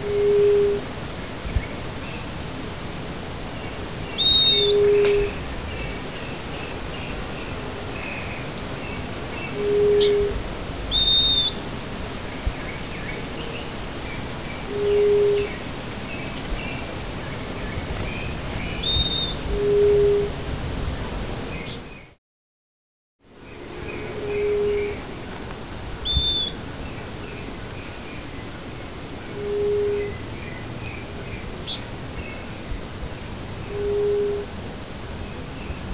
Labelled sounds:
Southern Beardless Tyrannulet (Camptostoma obsoletum)
- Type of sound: song